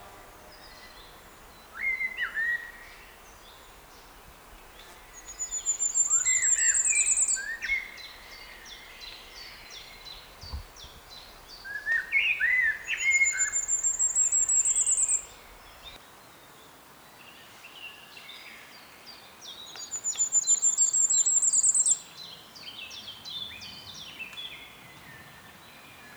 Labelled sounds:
Common Firecrest (Regulus ignicapilla)
- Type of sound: song